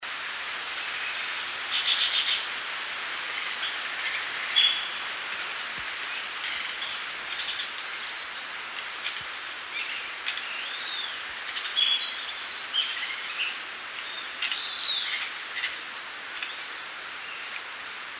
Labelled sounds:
Chestnut-bellied Euphonia (Euphonia pectoralis)
- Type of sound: call, song
- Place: Estação Ecológica de Murici, Murici, Alagoas, Brazil
- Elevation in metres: 580
- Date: 2002-10-12 11:20
- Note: DCB 431-8